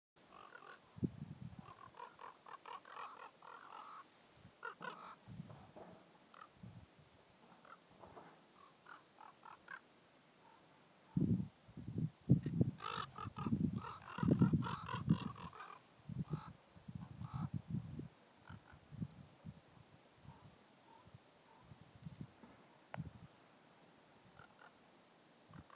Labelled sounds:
Northern Raven (Corvus corax)
- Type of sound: flight call
- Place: Lerwick, Shetland Islands, Scotland, United Kingdom
- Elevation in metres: 0
- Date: 2019-02-28 15:52